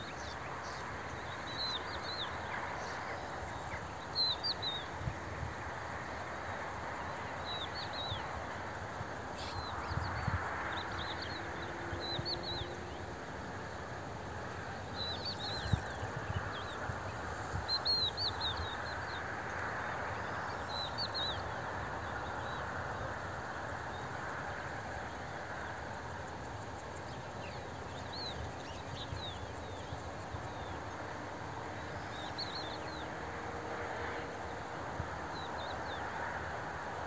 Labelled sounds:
Crested Lark (Galerida cristata)
- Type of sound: flight call, song
- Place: Cuenca Alta del Manzanares (near Colmenar Viejo), Madrid, Comunidad de Madrid, Spain
- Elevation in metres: 1100
- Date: 2020-05-28 8:02